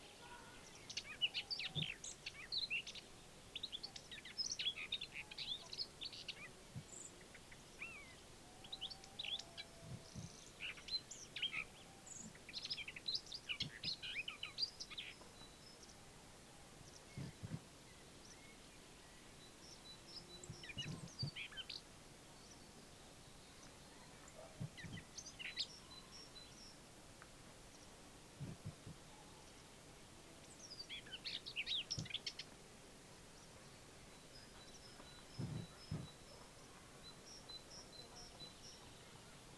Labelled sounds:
Common Whitethroat (Curruca communis)